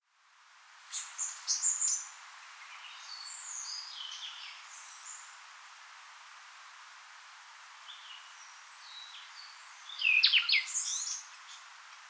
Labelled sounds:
Mountain Thornbill (Acanthiza katherina)
- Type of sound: song
- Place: Mt Lewis, Queensland, Australia
- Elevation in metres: 1100
- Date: 2013-07-29 10:00
- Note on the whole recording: At least two birds singing. Generally heard at Mt Lewis. Recording modified slightly: amplifying, noise removal, high pass filtering (< 1000 Hz)